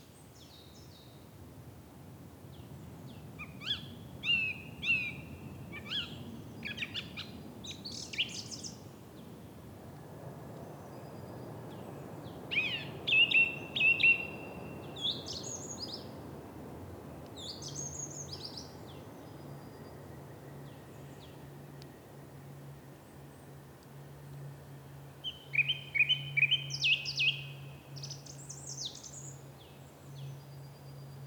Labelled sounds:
Song Thrush (Turdus philomelos)
- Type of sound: song